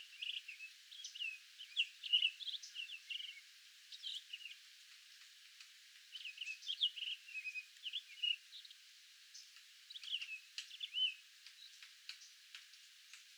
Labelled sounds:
Townsend's Solitaire (Myadestes townsendi)
- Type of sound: song